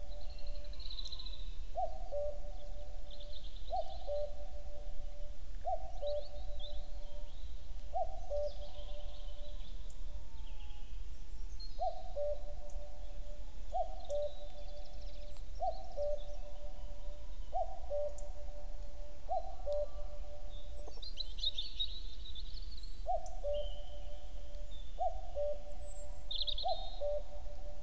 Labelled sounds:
Common Cuckoo (Cuculus canorus)
- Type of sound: song